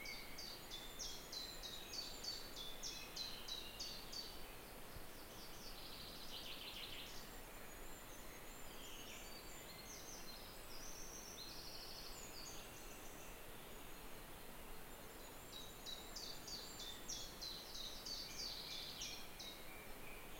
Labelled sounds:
Common Chiffchaff (Phylloscopus collybita)
- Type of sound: song